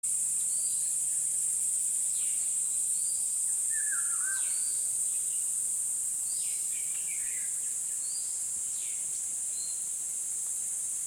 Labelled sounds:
Maroon Oriole (Oriolus traillii)
- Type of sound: call, song
- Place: Tatkon, Yamethin, Naypyidaw Union Territory, Myanmar
- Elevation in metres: 460
- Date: 2015-10-28 10:00